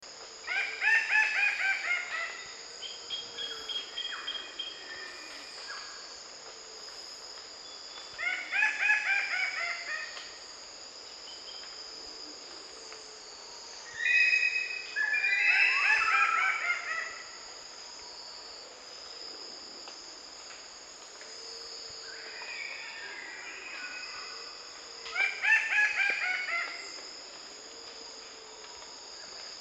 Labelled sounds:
Sombre Kingfisher (Todiramphus funebris)
- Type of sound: song
- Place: north of Weda Resort, Central Halmahera, North Maluku (approx location), Indonesia
- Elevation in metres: 120
- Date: 2017-08-15 08:04